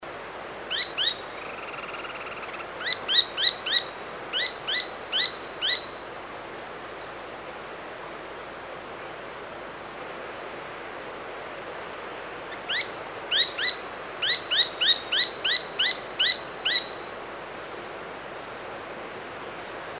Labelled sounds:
Azara's Spinetail (Synallaxis azarae)
- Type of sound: call, song
- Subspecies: media
- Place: Antioquia: Páramo de Frontino, Colombia
- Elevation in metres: 3150
- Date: 2004-08-14 18:20
- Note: Tape ref. B 320, 340